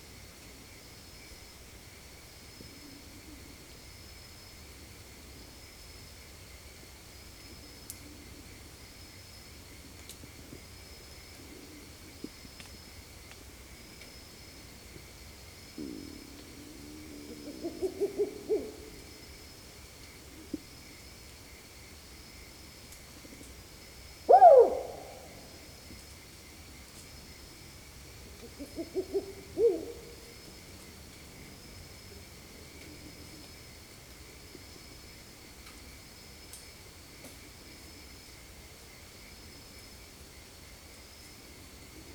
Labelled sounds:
Black-banded Owl (Strix huhula)